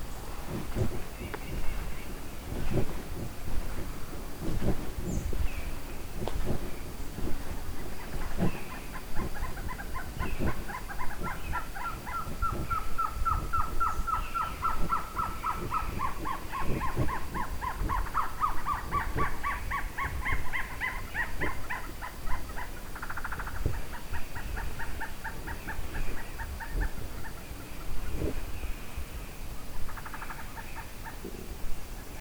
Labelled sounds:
Blue-crowned Trogon (Trogon curucui)
- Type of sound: song